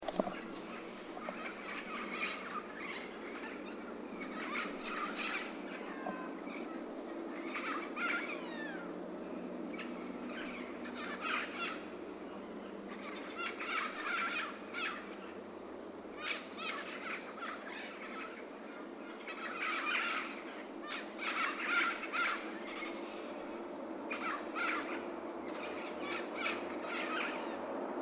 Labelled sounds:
Vinaceous-breasted Amazon (Amazona vinacea)
- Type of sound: call
- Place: Monte Alegre, Telêmaco Borba, Paraná, Brazil
- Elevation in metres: 850
- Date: 2013-02-27 17:00
- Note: FNJV 29955 - Casa da Floresta